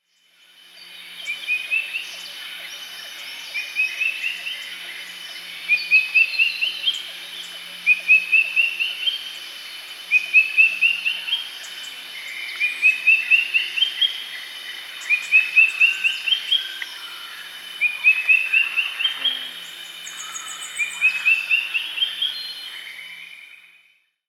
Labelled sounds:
Square-tailed Drongo-Cuckoo (Surniculus lugubris)
- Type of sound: song
- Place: Taman Negara, Sungai Relau, Merapoh, Pahang, Malaysia
- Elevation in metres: 180
- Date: 2014-03-05 08:30